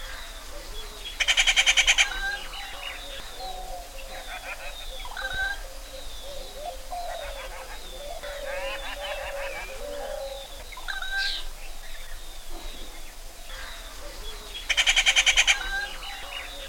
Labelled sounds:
Rufous Treepie (Dendrocitta vagabunda)
- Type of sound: call
- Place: Ranthambhore Fort, Sawai Madhopur, Rajasthan, India
- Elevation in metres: 380
- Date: 1989-05-07 06:00
- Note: Two birds perched in big trees surrounding Joghi Mahal Guesthouse